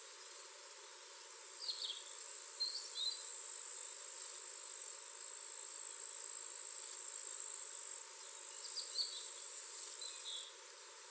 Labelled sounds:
European Robin (Erithacus rubecula)
- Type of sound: song